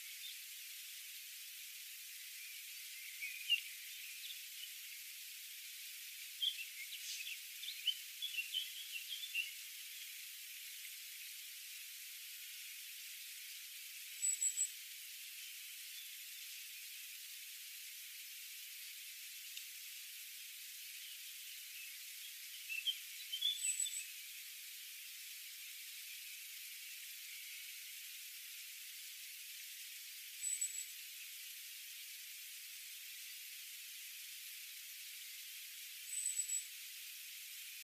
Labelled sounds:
Common Firecrest (Regulus ignicapilla)